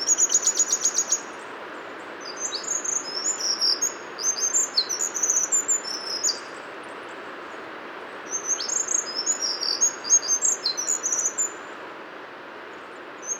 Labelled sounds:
Plumbeous Water Redstart (Phoenicurus fuliginosus)
- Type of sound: song